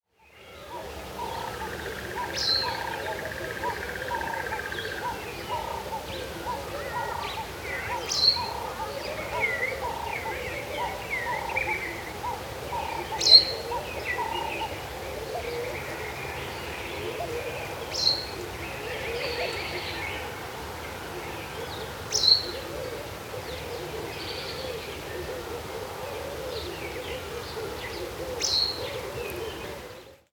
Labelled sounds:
Cape Wagtail (Motacilla capensis)
- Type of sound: call
- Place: Ekurhuleni (near Kempton Park), Ekurhuleni Metropolitan Municipality, Gauteng, South Africa
- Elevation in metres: 1700
- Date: 2023-08-20 07:30